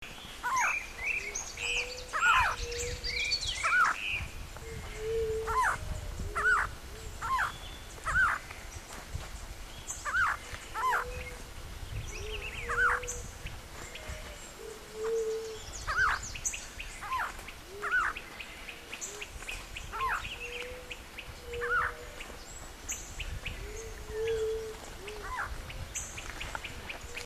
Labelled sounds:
Black-backed Antshrike (Thamnophilus melanonotus)
- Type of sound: call
- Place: near La Minca below RNA El Dorado, Sierra de Santa Marta, Magdalena, Colombia
- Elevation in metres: 600
- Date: 2010-02-07 08:30